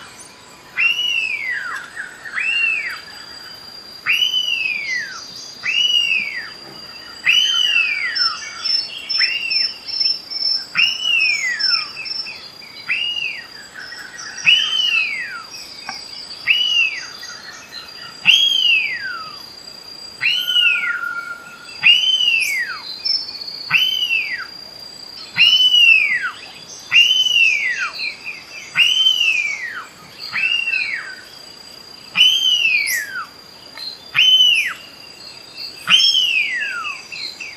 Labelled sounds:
Red-billed Curassow (Crax blumenbachii)
- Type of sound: song
- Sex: male
- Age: adult
- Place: Reserva Natural da Vale - Linhares, Espirito Santo, Brazil
- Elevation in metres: 70
- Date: 2019-10-19 5:19